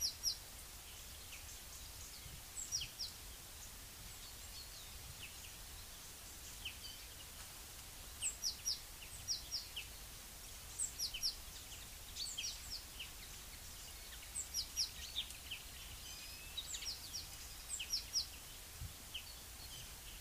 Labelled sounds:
Great Tit (Parus major)
- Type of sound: call